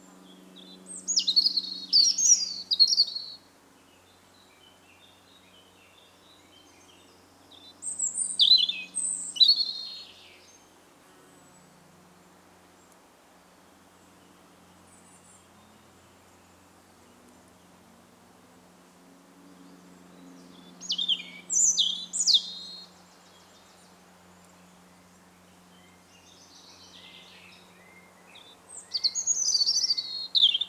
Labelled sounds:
European Robin (Erithacus rubecula)
- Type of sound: song